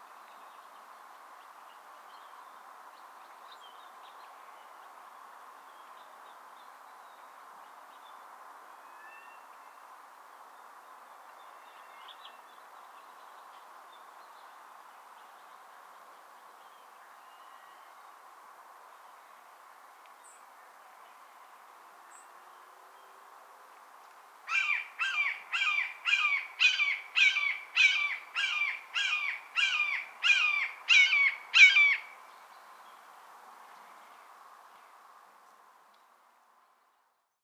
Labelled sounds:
Red-shouldered Hawk (Buteo lineatus)
- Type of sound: call